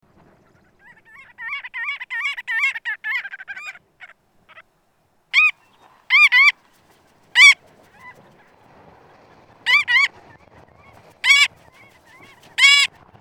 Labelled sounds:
Marbled Godwit (Limosa fedoa)
- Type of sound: call
- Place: Lostwood National Wildlife Refuge, Burke Co., North Dakota, United States
- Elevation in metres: 700
- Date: 2012-06-07 19:45
- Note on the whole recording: natural vocalizations; calls from three different individuals on high-quality tall-grass prairie. While making these calls they would alternated between being alarmed at our presence and performing long swooping flight displays